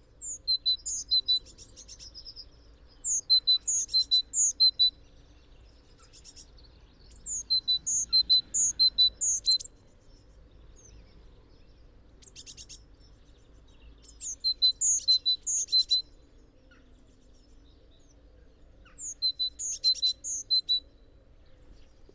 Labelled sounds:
Great Tit (Parus major)
- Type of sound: call